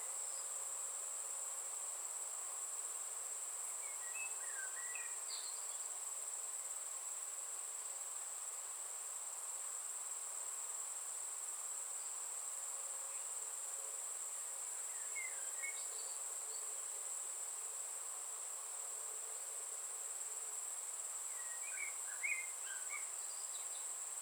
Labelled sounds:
Common Blackbird (Turdus merula)